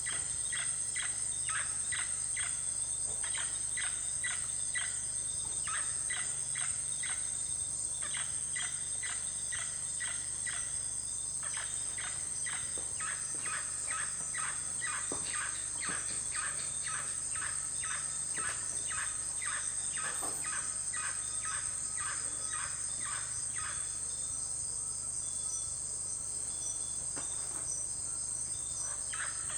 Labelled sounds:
Northern Mealy Amazon (Amazona guatemalae)
- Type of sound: call
- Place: Refugio Bartola, El Castillo, Departamento de Río San Juan, Nicaragua
- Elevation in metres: 70
- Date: 2017-03-09 18:00